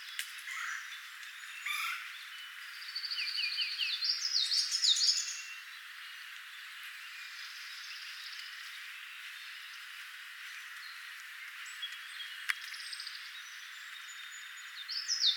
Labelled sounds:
Common Yellowthroat (Geothlypis trichas)
- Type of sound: song